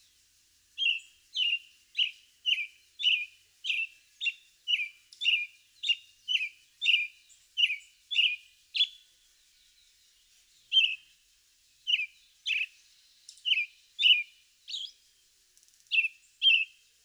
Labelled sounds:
American Robin (Turdus migratorius)
- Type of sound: song
- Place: San Mateo Rio Hondo, San Mateo Río Hondo, Oaxaca, Mexico
- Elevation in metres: 2400
- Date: 2024-03-08 17:32